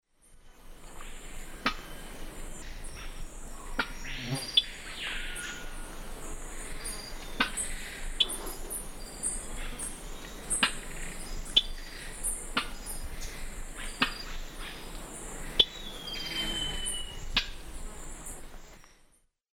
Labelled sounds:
Red-winged Wood Rail (Aramides calopterus)
- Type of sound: call
- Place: Orellana: Laguna Añangu ('Napo Wildlife Center'), s-bank Río Napo, Ecuador
- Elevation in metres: 250